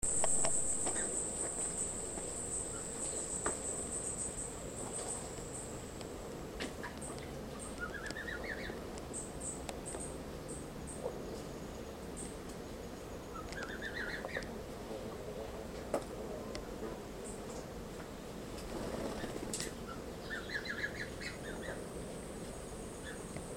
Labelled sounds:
Southern Cassowary (Casuarius casuarius)
- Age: juvenile
- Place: Cassowary House, Kuranda, Queensland, Australia
- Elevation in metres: 360
- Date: 2013-03-14 11:00
- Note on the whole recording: Juv calling the usual contact call, also drinking and preening